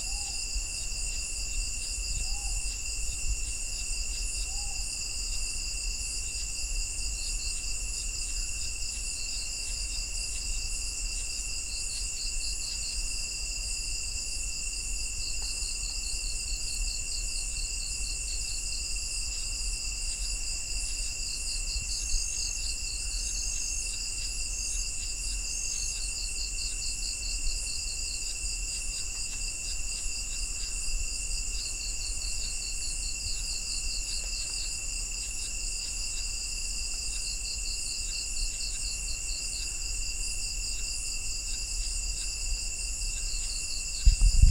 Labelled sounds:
Sultan's Cuckoo-Dove (Macropygia doreya)
- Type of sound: song